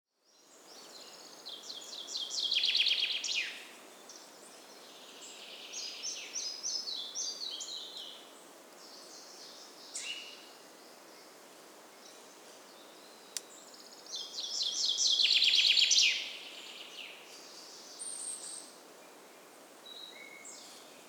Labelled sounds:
Common Chaffinch (Fringilla coelebs)
- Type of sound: song
- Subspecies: transcaspia
- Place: Makarud, Mazandaran Province, Iran
- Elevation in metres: 1400
- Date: 2022-04-20 08:50